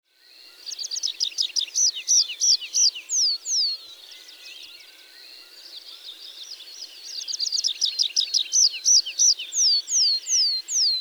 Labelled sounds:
Tree Pipit (Anthus trivialis)
- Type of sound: song
- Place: Hornborgasjön, Västra Götaland, Sweden
- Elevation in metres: 120
- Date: 1969-05-24 00:00